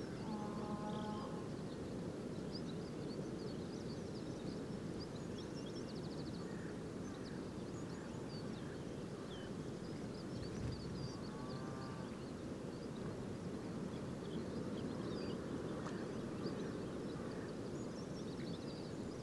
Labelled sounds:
Dunnock (Prunella modularis)
- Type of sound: song